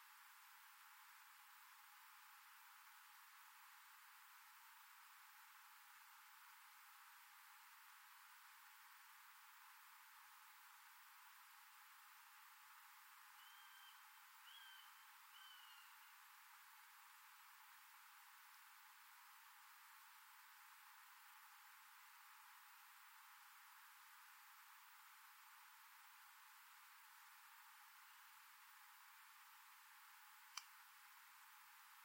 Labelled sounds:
Tawny Owl (Strix aluco)
- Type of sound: call
- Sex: female
- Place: Bobingen / Schwettinger -in Bayern, Germany
- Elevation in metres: 516
- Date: 2019-09-23